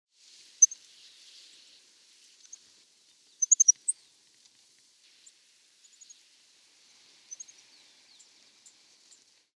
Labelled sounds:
Yellow-bridled Finch (Melanodera xanthogramma)
- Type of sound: call
- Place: Sierra Baguales, XII Regiòn, Chile
- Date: 2018-12-14 10:00